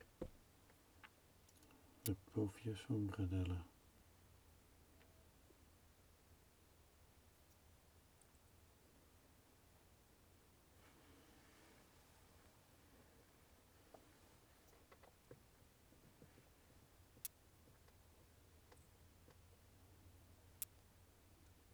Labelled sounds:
Speckled Bush-cricket (Leptophyes punctatissima)
- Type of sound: calling song
- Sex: male
- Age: adult
- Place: Corsica, Gradella, France
- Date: 2006-08-08 00:56
- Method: studio recording
- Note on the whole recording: Calling song, 25°C